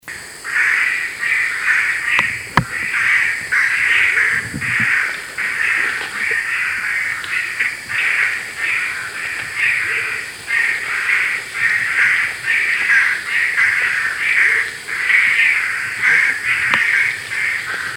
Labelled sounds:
Gilded Barbet (Capito auratus)
- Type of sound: alarm call
- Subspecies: punctatus
- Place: Orellana: Laguna Añangu ('Napo Wildlife Center'), s-bank Río Napo, Ecuador
- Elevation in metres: 230
- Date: 1995-01-10 12:45